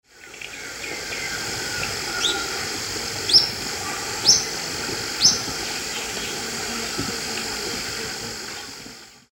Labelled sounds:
Olive-faced Flatbill (Tolmomyias viridiceps)
- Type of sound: song
- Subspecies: viridiceps
- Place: Napo: Campococha area, Ecuador
- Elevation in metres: 640
- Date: 1995-09-28 09:00